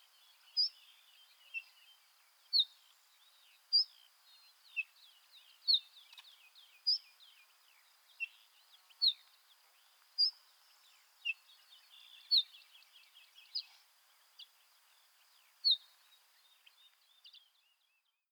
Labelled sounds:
Ortolan Bunting (Emberiza hortulana)
- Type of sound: call